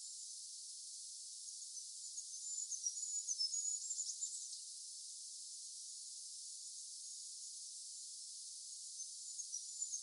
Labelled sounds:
Goldcrest (Regulus regulus)
- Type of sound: song